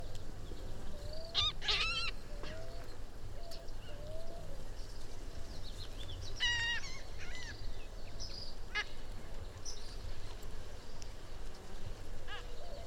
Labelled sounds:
Laughing Gull (Leucophaeus atricilla)
- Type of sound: flight call
- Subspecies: megalopterus
- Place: Topolobampo, Ahome, Sinaloa, Mexico
- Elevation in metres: 0
- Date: 2019-08-07 09:00
- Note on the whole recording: wildtronics mono amplified TAscam DR 05 a group of gulls catching insects in flight